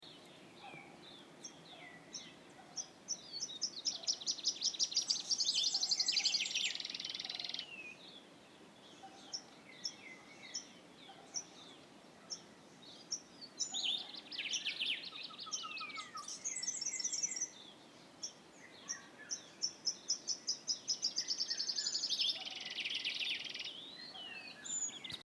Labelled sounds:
Knysna Warbler (Bradypterus sylvaticus)
- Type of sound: song
- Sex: male
- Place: Howick (near Hilton), Indlovu DC, KwaZulu-Natal, South Africa
- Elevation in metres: 1100
- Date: 2015-10-18 07:23
- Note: No filtering of recording. This individual is significantly outside of it's known range, having been recorded first in 2014